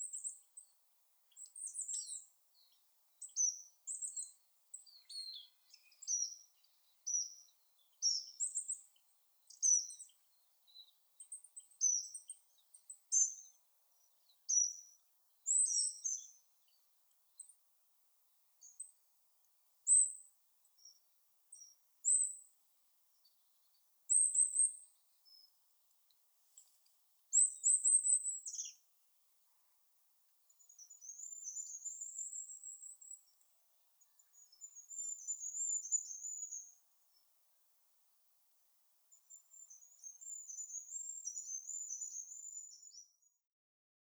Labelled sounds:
Goldcrest (Regulus regulus)